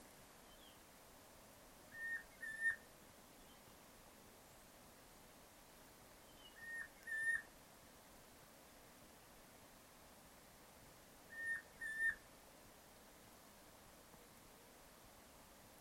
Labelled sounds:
Rufous-faced Antpitta (Grallaria erythrotis)
- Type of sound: song
- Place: Cotapata, KM50 La Paz-Coroica road, dpto. La Paz, Bolivia
- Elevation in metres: 2890
- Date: 2011-09-07 10:58